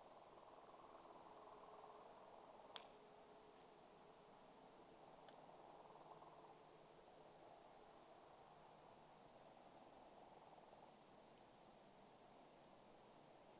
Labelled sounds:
European Nightjar (Caprimulgus europaeus)